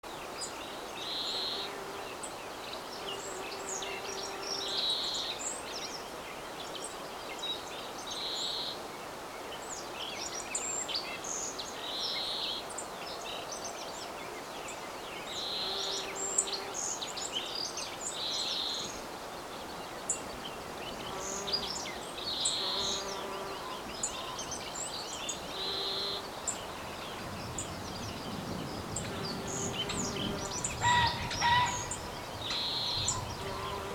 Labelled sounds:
Grey-capped Greenfinch (Chloris sinica)
- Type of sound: call, song
- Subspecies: ussuriensis
- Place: Mikhaylovskiy rayon, Primorskiy kray, Russian Federation
- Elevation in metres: 260
- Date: 2015-04-28 06:30